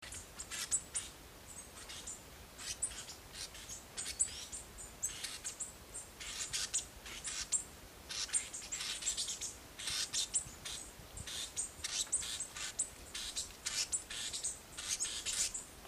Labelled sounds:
Black-headed Hemispingus (Pseudospingus verticalis)
- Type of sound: call, song
- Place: Bosque Protector Cooperativa Jima, Gualaquiza, Morona Santiago, Ecuador
- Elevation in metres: 3000
- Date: 2013-04-15 11:00
- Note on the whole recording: Varias aves (+ - 6 a 8) buscando alimento activamente en la copa del algunos árboles de 10 a 15 m en el límite del bosque e inicio del páramo. Esta ave es común en este sector